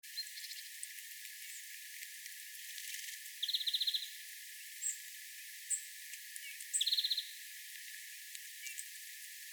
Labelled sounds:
European Greenfinch (Chloris chloris)
- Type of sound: flight call
- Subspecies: chloris
- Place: Cheboksary, gorod Cheboksary, Республика Чувашская - Чувашия, Russian Federation
- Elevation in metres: 190
- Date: 2014-12-10 09:30